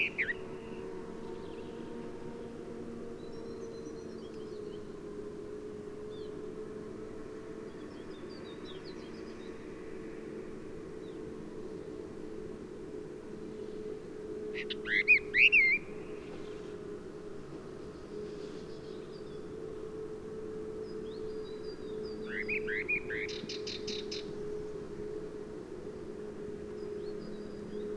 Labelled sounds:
Western Orphean Warbler (Curruca hortensis)
- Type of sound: song